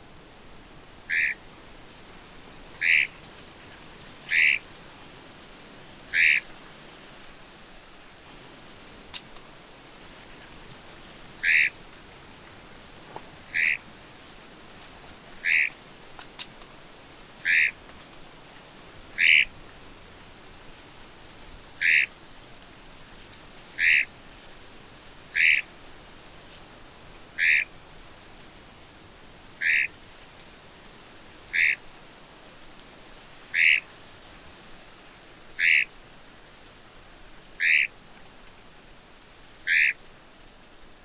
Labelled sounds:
White-crowned Manakin (Pseudopipra pipra)
- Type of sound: call